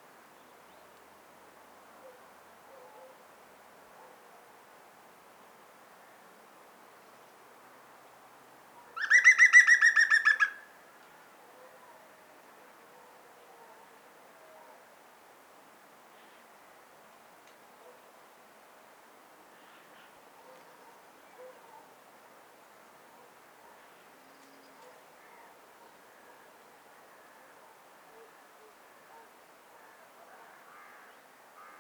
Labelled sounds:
European Green Woodpecker (Picus viridis)
- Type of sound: song